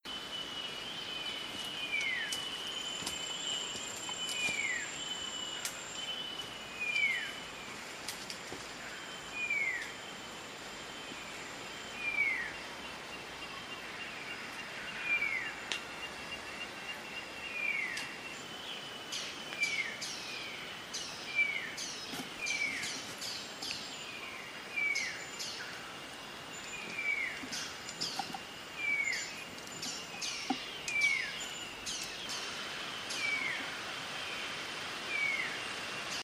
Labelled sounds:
Slaty-capped Shrike-Vireo (Vireolanius leucotis)
- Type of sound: call, song
- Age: adult
- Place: Trilha Mata da Lagoa - Carajás, Parauapebas-PA, Pará, Brazil
- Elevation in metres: 700
- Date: 2023-09-11 10:05
- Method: in the hand